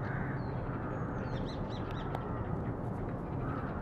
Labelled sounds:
Common Kestrel (Falco tinnunculus)
- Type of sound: call
- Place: L'vivs'ka city council (near L'viv), Lviv Oblast, Ukraine
- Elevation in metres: 340
- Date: 2023-03-07 06:30